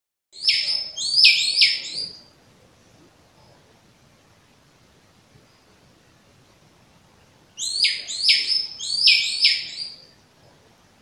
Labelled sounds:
Cinnamon-vented Piha (Lipaugus lanioides)
- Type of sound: song
- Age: adult
- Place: Cantinho Três Pontões, Afonso Cláudio, Espírito Santo, Brazil
- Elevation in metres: 800
- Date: 2017-08-26 10:30